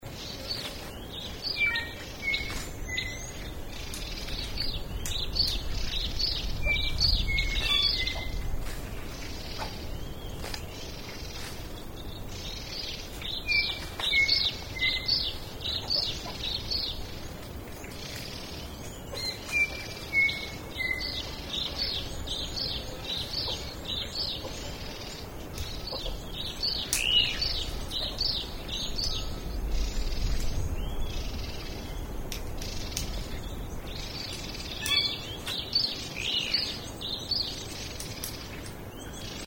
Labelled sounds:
Long-billed Crombec (Sylvietta rufescens)
- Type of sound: call
- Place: Hoedspruit, South Africa
- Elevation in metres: 520
- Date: 2008-10-13 05:05
- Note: Chinspot Batis in foreground of recording